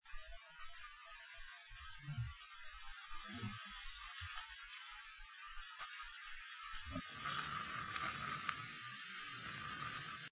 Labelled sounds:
Bay-capped Wren-Spinetail (Spartonoica maluroides)
- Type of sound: call
- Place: Reserva otamendi, Campana, Buenos Aires, Argentina
- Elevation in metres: 20
- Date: 1988-05-02 10:30
- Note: Bird of unknown sex foraging in dry reeds